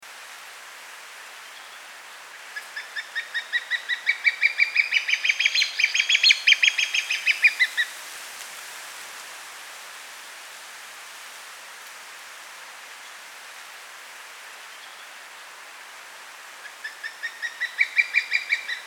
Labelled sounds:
Crowned Hornbill (Lophoceros alboterminatus)
- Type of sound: song
- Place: Bonamanzi Game Park, KwaZulu-Natal, South Africa
- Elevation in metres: 70
- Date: 2019-11-07 12:45